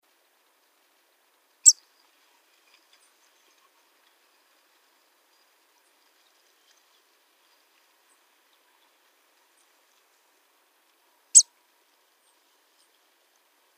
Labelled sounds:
Ochraceous-breasted Flycatcher (Nephelomyias ochraceiventris)
- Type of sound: call
- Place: Bosque Unchog, Huanuco, Peru
- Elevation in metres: 3400
- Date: 2009-12-11 10:00
- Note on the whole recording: a few more complext vocalizations in the middle of the cut could be song